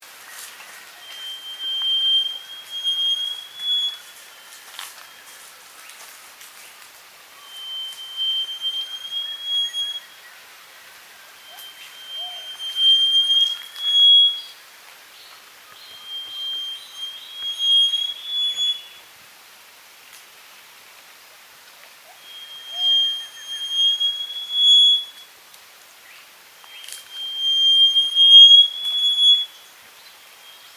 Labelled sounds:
Black-and-gold Cotinga (Lipaugus ater)
- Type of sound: song
- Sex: male
- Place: Pico Caledônia, RJ, Brazil
- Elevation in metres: 1900
- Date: 2017-10-18 15:00
- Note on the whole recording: About 50ft above in a large Eucalyptus stand surrounded by high elevation 'elfin' Atlantic rain forest